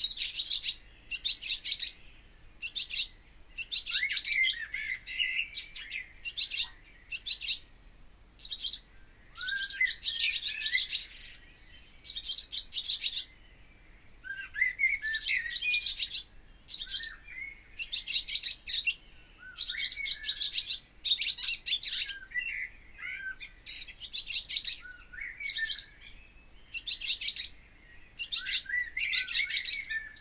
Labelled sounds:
Barn Swallow (Hirundo rustica)
- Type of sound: song